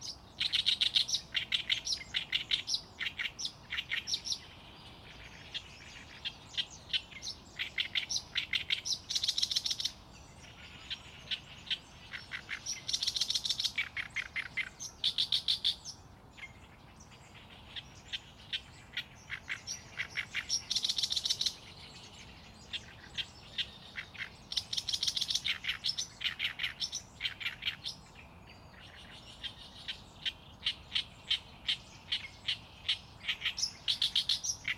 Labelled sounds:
Oriental Reed Warbler (Acrocephalus orientalis)
- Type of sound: song